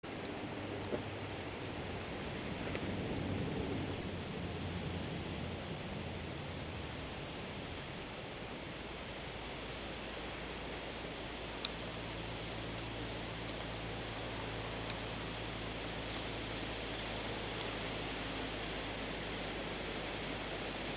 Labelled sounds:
Yellowhammer (Emberiza citrinella)
- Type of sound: call
- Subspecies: erythrogenys
- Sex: male
- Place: Kuvandyksky District, Orenburgskaya oblast, Russian Federation
- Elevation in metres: 500
- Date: 2014-05-19 08:00